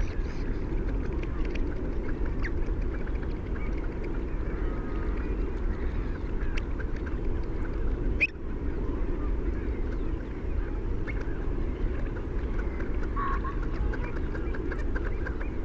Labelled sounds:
Pied Avocet (Recurvirostra avosetta)
- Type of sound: call